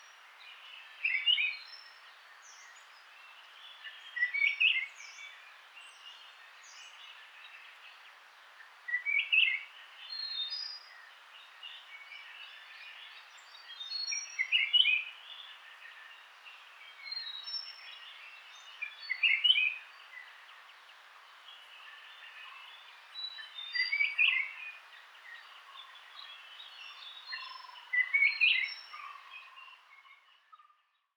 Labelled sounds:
Black-crested Bulbul (Rubigula flaviventris)
- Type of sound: song